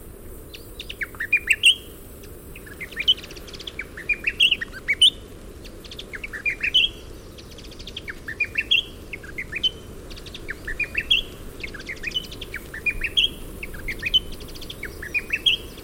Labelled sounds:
Archbold's Newtonia (Newtonia archboldi)
- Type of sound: song
- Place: Andohahela National Park, Mangatsiaka area, Madagascar
- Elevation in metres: 80
- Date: 2017-11-23 07:00